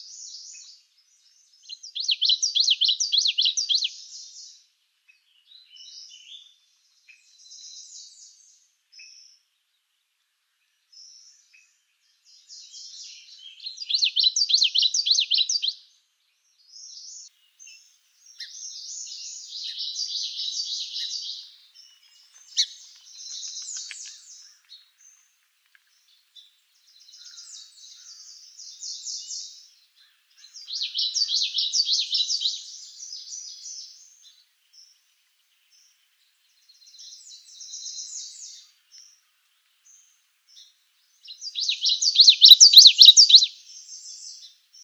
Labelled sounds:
Common Yellowthroat (Geothlypis trichas)
- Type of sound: song